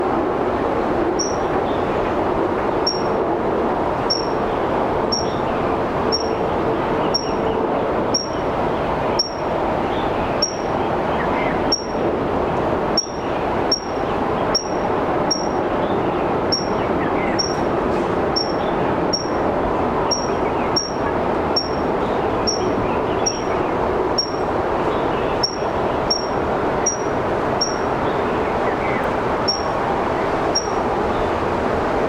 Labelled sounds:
Pale-legged Leaf Warbler (Phylloscopus tenellipes)
- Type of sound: call
- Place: Pak Mong, Lantau Island, Hong Kong, China
- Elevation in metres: 10
- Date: 2016-12-16 10:00